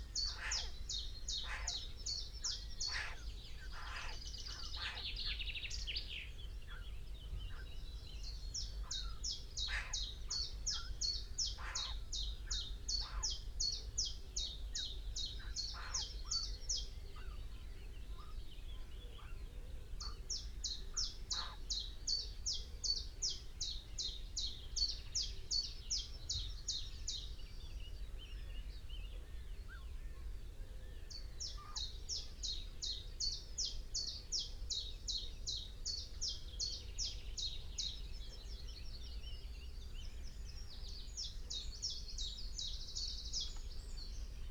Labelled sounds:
Carrion Crow (Corvus corone)